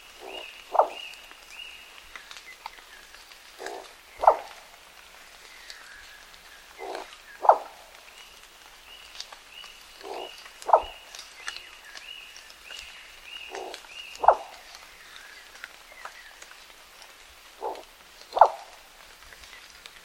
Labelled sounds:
Cinnabar Boobook (Ninox ios)
- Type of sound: song